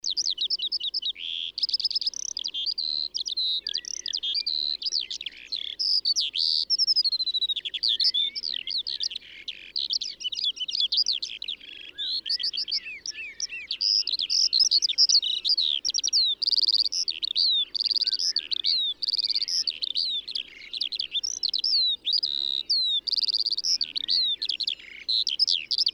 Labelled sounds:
Eurasian Skylark (Alauda arvensis)
- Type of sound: song
- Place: Savigny-sur-Grosne, Saône-et-Loire, Burgandy, France
- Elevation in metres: 240
- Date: 2007-06-17 07:20